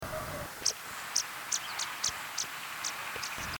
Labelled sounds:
Paddyfield Pipit (Anthus rufulus)
- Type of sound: call
- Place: Baga Fields, Goa, India
- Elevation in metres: 3
- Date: 2010-01-08